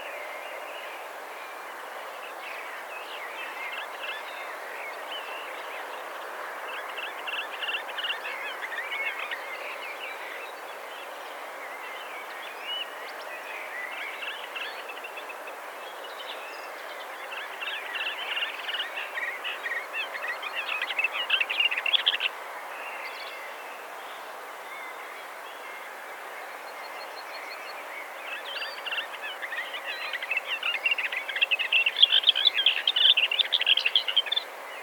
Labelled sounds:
Booted Warbler (Iduna caligata)
- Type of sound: song